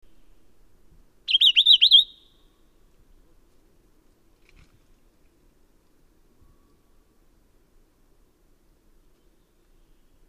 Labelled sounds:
Mishmi Wren-Babbler (Spelaeornis badeigularis)
- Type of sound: song
- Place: Mayodia Pass, Arunachal Pradesh, India
- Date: 2006-03-15